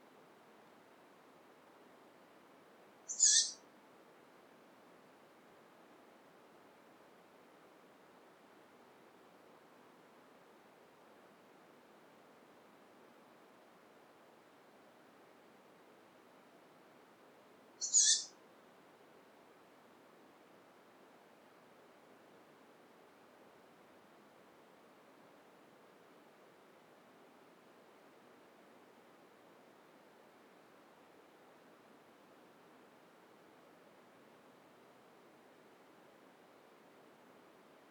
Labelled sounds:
Tawny Owl (Strix aluco)
- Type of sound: begging call